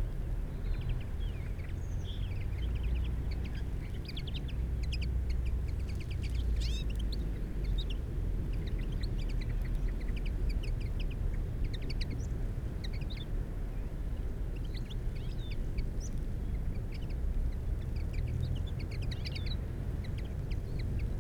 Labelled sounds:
European Goldfinch (Carduelis carduelis)